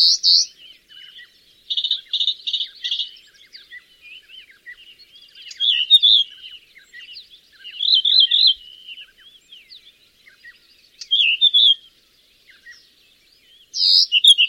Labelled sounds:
Firethroat (Calliope pectardens)
- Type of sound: song